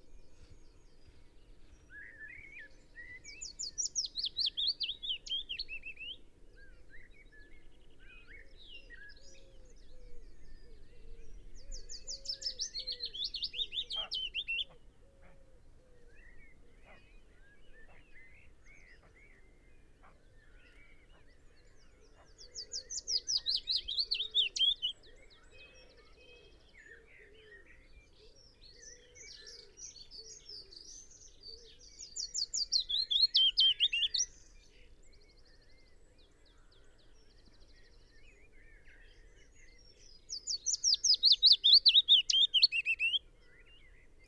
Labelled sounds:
Willow Warbler (Phylloscopus trochilus)
- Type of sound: song